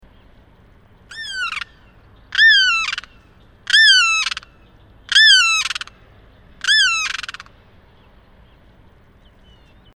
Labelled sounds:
Limpkin (Aramus guarauna)
- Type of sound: call
- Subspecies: pictus
- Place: Chapel Trail Nature Preserve, Pembroke Pines, Broward Co., Florida, United States
- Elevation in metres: 8
- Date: 2012-05-19 11:20
- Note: natural vocalization; calls (or song?) from a bird perched hidden on a grassy island in the middle of an open wetland